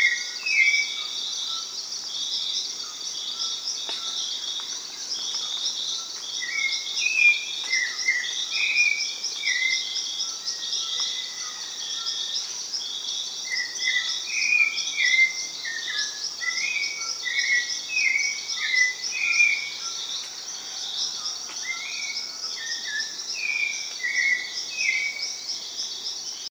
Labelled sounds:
Hauxwell's Thrush (Turdus hauxwelli)
- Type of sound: song